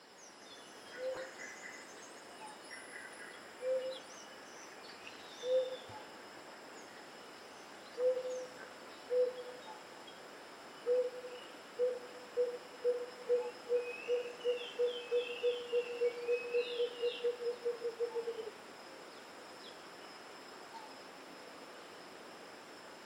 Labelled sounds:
Blue-headed Wood Dove (Turtur brehmeri)
- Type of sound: song
- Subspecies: infelix
- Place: Parc National de la Forêt du Banco, Abidjan, Ivory Coast
- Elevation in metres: 30
- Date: 2016-07-24 10:30
- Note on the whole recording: Same birds as XC328362